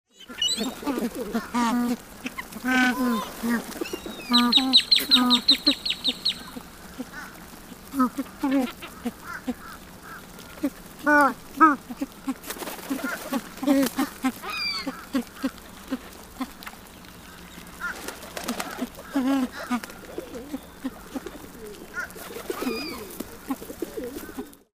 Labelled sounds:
American White Ibis (Eudocimus albus)
- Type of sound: call
- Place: Sand Point Park, Titusville, Brevard Co, Florida, United States
- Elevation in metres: 0
- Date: 2019-03-08 08:40
- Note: ten with feeding Rock Doves